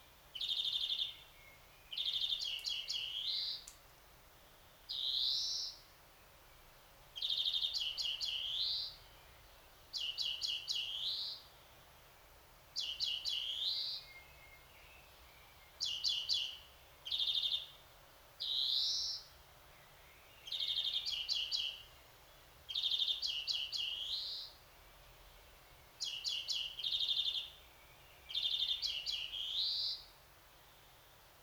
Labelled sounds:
European Greenfinch (Chloris chloris)
- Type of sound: song